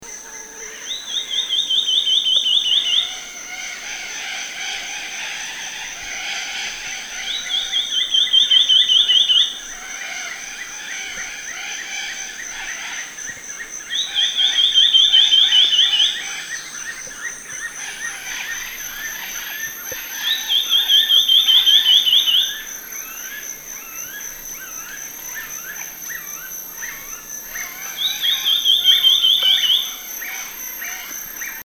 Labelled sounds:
Grey-chested Greenlet (Hylophilus semicinereus)
- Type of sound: canto
- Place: Reserva do Seu Luis, Couto Magalhaes-TO, Tocantins, Brazil
- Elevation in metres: 170
- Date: 2016-03-08 08:25